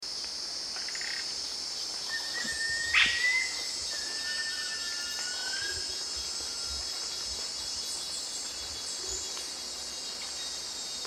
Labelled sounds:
Western Striolated Puffbird (Nystalus obamai)
- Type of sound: song
- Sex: female, male
- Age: adult
- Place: Rio Javarí, AM. Reserva Natural Palmarí, Brazil
- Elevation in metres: 80
- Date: 2020-09-23 08:00